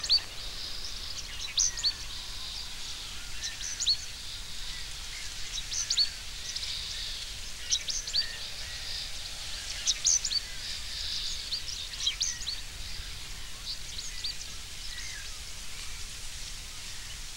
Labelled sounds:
Correndera Pipit (Anthus correndera)
- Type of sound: song
- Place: Taim area, Rio Grande do Sul, Brazil
- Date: 2005-08-08 08:00
- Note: ID certainty 90%. (Archiv. tape 382 side A track 2 seq. B)